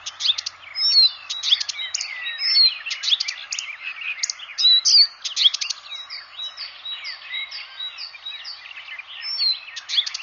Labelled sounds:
Blyth's Reed Warbler (Acrocephalus dumetorum)